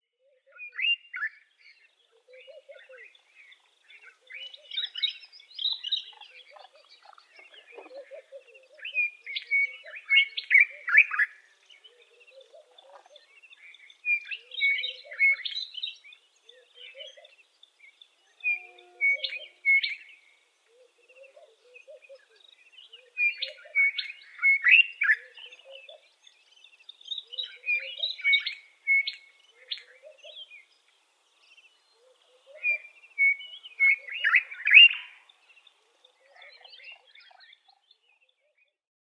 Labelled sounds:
Chinspot Batis (Batis molitor)
- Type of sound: call, cattle
- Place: City of Matlosana (near Klerksdorp), Southern DC, North West, South Africa
- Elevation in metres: 1400
- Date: 2022-02-26 05:30